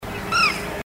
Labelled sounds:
Common Moorhen (Gallinula chloropus)
- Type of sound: call
- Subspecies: chloropus
- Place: Sultanpur Bird Sanctuary, India
- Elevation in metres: 200
- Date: 2011-03-06
- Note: A bird at the edge of the Jheel in with some stilts